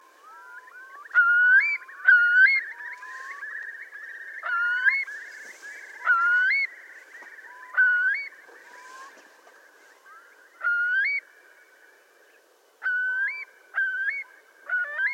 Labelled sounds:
Eurasian Curlew (Numenius arquata)
- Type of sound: flight call, song
- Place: Brensholmen, Tromsø, Troms, Norway
- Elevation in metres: 0
- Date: 2017-04-15 06:00